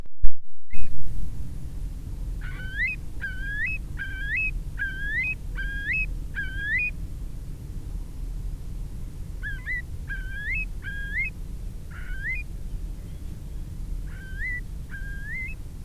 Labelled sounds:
Eurasian Curlew (Numenius arquata)
- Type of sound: call
- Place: Ryedale District (near Helperthorpe), North Yorkshire, England, United Kingdom
- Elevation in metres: 80
- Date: 2011-06-03 21:39
- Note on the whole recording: Curlew call ... not filtered ... parabolic ... record recording ... lots of noise